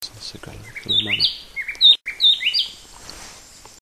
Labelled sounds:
Grey-breasted Wood Wren (Henicorhina leucophrys)
- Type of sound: song
- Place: La Aurora, Galan, Yariguies, Santander, Colombia
- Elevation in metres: 2700